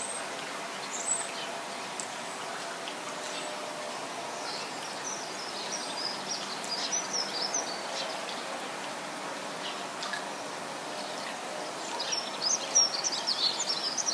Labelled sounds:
Dunnock (Prunella modularis)
- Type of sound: song